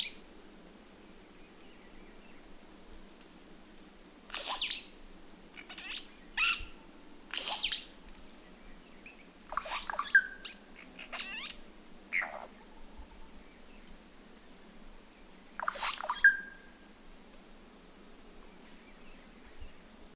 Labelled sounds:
Yellow-rumped Cacique (Cacicus cela)
- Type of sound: song